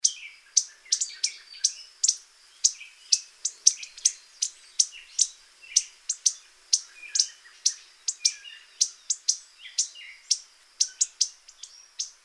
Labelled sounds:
Indigo Bunting (Passerina cyanea)
- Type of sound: alarm call
- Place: Skippack (near Collegeville), Montgomery, Pennsylvania, United States
- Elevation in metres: 50
- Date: 2014-06-22 14:30